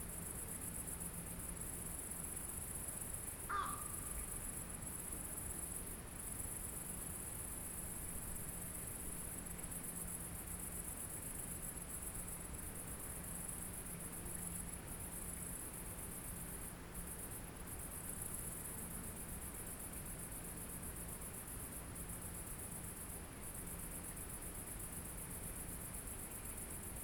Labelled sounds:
Eurasian Bittern (Botaurus stellaris)
- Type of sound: flight call, nocturnal flight call
- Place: Mecklenburg-Vorpommern (near Greifswald), Mecklenburg-Vorpommern, Germany
- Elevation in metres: 0
- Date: 2018-07-26 00:30